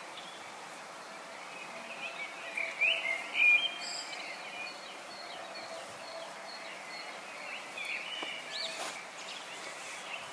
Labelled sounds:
Common Blackbird (Turdus merula)
- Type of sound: song